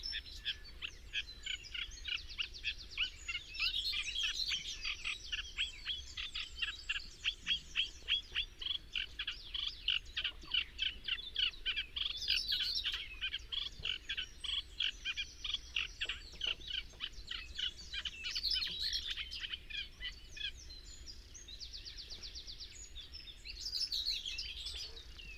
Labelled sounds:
Eurasian Reed Warbler (Acrocephalus scirpaceus)
- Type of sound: song
- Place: Mendip District (near Westhay), Somerset, England, United Kingdom
- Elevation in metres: 0
- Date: 2017-05-13 05:07